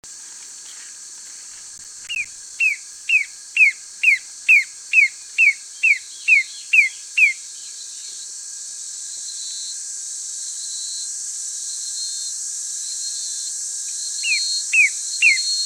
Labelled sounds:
Narrow-billed Antwren (Formicivora iheringi)
- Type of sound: song
- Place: Boa Nova, BA - dry forest, Brazil
- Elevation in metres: 650
- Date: 2001-11-07 14:04